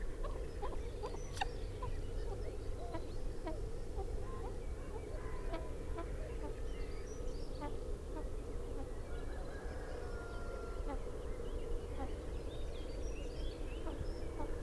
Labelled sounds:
Common Pheasant (Phasianus colchicus)
- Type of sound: call
- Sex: male
- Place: Ryedale District (near Helperthorpe), North Yorkshire, England, United Kingdom
- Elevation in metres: 80
- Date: 2018-04-21 04:27